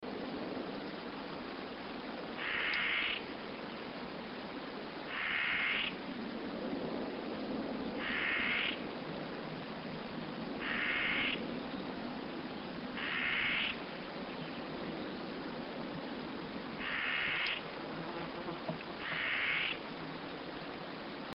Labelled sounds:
Rufous-capped Antshrike (Thamnophilus ruficapillus)
- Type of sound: allarm call
- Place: Fazenda Cerro Azul, Rio Negrinho, Santa Catarina, Brazil
- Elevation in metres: 960
- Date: 2007-08-02